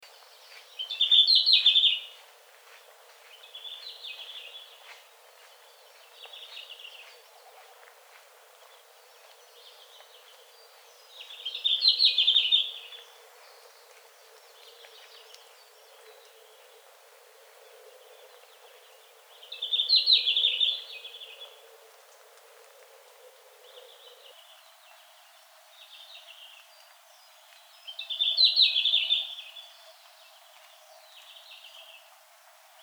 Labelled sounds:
Red-flanked Bluetail (Tarsiger cyanurus)
- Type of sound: call, song
- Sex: male
- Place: Mt Fuji, near Fifth Station, Yamanashi Prefecture, Japan
- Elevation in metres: 2300
- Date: 2013-06-29 08:23